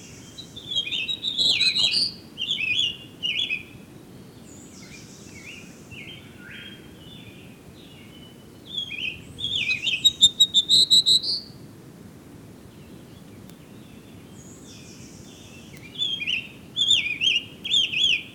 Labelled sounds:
Plumbeous-backed Thrush (Turdus reevei)
- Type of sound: song